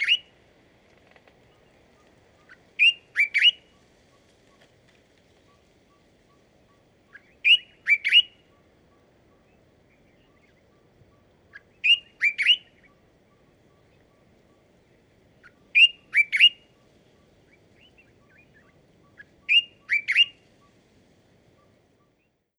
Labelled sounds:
Dark-capped Bulbul (Pycnonotus tricolor)
- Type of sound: song